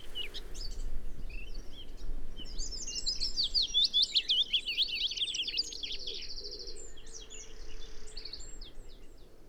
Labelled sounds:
Willow Warbler (Phylloscopus trochilus)
- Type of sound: song
- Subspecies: trochilus
- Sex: male
- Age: adult
- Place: Ryedale District (near West Lutton), North Yorkshire, England, United Kingdom
- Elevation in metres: 100
- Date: 2022-05-21 07:26